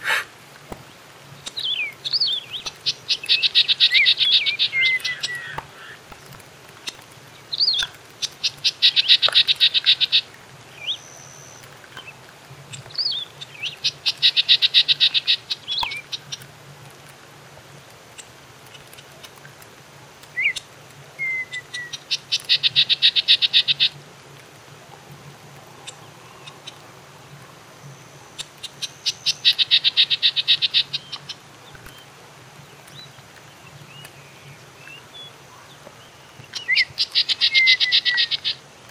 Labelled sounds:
Lesser Grass Finch (Emberizoides ypiranganus)
- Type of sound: song